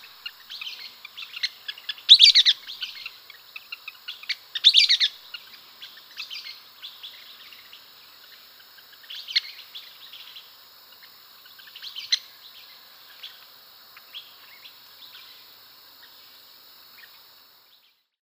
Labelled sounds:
Western Kingbird (Tyrannus verticalis)
- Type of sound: dawn song